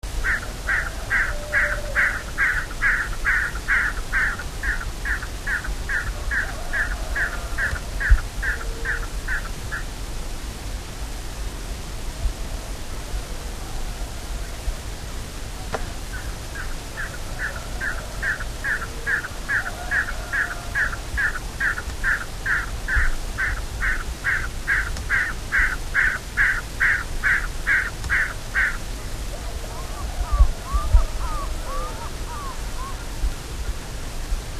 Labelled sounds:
Giant Snipe (Gallinago undulata)
- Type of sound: song
- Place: Aguará Ñu, Canindeyú, Paraguay
- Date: 1997-05-08
- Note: Song on the ground and one song during display flight. At dawn on a very cold morning